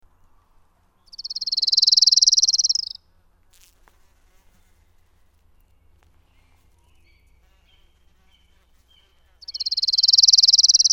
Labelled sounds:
Orange-crowned Warbler (Leiothlypis celata)
- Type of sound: song
- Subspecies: lutescens
- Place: American Camp, San Juan Island National Historical Park, San Juan Co., Washington, United States
- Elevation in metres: 30
- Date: 2011-04-22 10:50